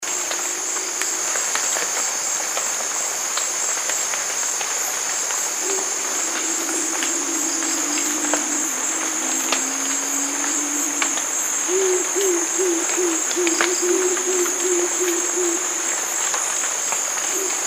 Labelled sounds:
Spectacled Imperial Pigeon (Ducula perspicillata)
- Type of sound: song
- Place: Central Weda, Central Halmahera Regency, North Maluku, Indonesia
- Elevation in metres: 170
- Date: 2016-10-07 17:30